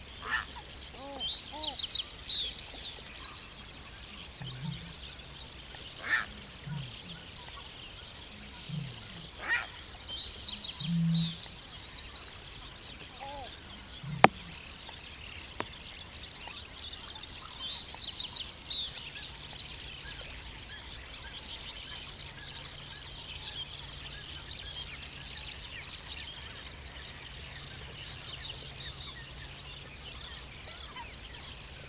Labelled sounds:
Common Reed Bunting (Emberiza schoeniclus)
- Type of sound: song